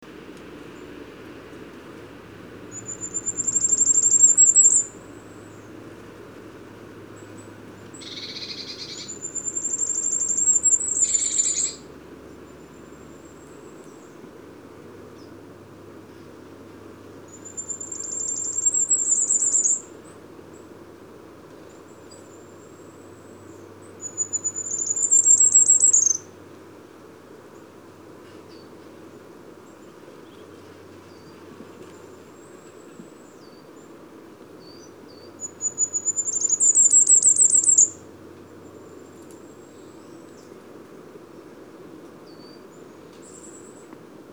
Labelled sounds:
Common Firecrest (Regulus ignicapilla)
- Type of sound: song
- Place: Partinello, Corse-du-Sud, Corsica, France
- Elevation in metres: 300
- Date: 2001-03-27 07:00